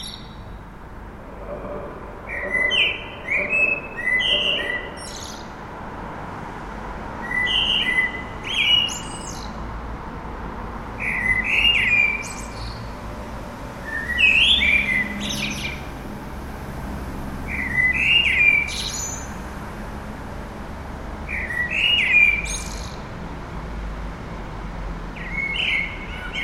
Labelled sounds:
Common Blackbird (Turdus merula)
- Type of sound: song